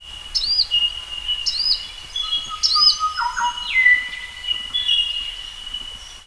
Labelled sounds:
Rockwarbler (Origma solitaria)
- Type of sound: call, song
- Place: Yerranderie, Wollondilly Shire Council, New South Wales, Australia
- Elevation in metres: 600
- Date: 2016-11-26 07:00